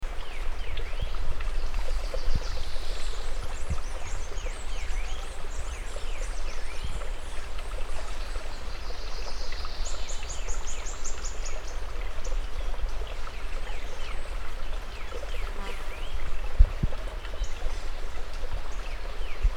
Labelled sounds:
Masked Saltator (Saltator cinctus)
- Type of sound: Song
- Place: R. N. Rio Blanco, Caldas, Colombia
- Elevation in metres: 2800
- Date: 2008-02-11 08:05
- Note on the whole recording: Magnificent! Two birds singing, one seen! Best I could do & sorry for the stream